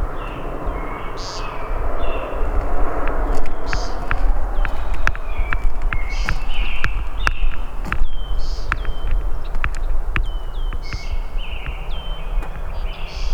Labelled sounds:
American Woodcock (Scolopax minor)